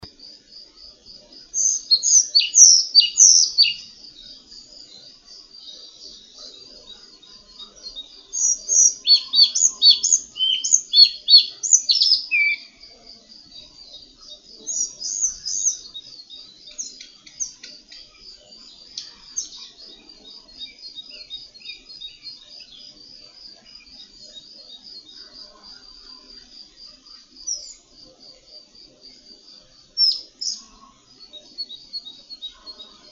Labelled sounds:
Collared Flycatcher (Ficedula albicollis)
- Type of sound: call, song
- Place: Carlopoli, Province of Catanzaro, Calabria, Italy
- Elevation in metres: 900
- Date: 2006-05-27 09:35
- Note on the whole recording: Singing male near the nest in a Chestnut tree